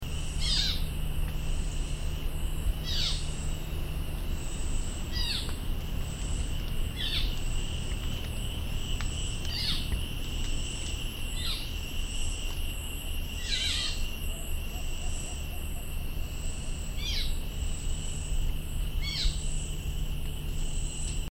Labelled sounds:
Micronesian Starling (Aplonis opaca)
- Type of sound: call
- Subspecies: orii
- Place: near Point Mgeremdiu, Rock Islands, Palau
- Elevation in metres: 100